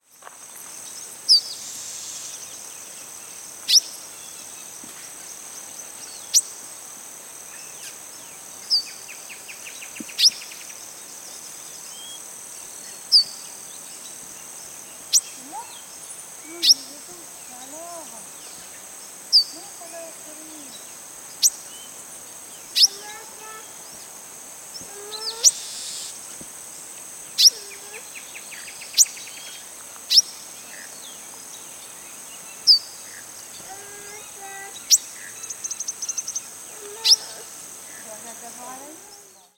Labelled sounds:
Red-breasted Blackbird (Leistes militaris)
- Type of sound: call
- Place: Montsinéry-Tonnegrande, Rivière des Cascades, French Guiana
- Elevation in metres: 10
- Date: 2019-08-27 17:30